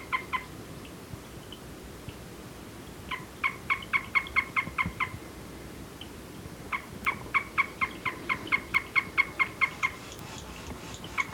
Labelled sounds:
Blackish Tapaculo (Scytalopus latrans)
- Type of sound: song